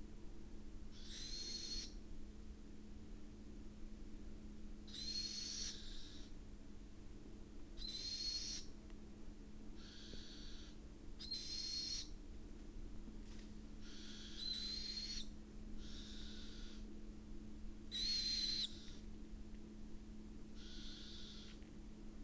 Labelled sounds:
Little Owl (Athene noctua)
- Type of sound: call